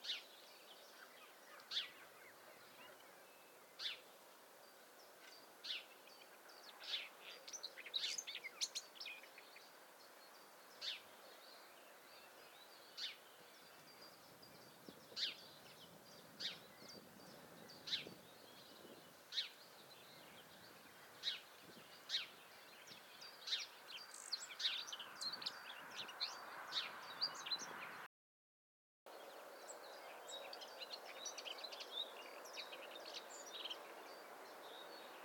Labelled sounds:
Common Whitethroat (Curruca communis)
- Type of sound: song